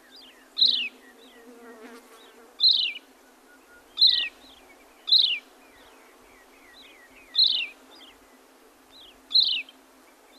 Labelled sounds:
Horsfield's Bronze Cuckoo (Chrysococcyx basalis)
- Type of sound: song?